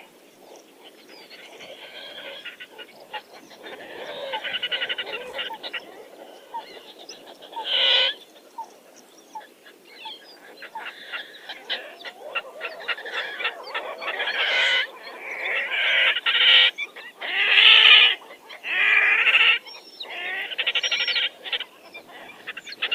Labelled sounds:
Red-necked Grebe (Podiceps grisegena)
- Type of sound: call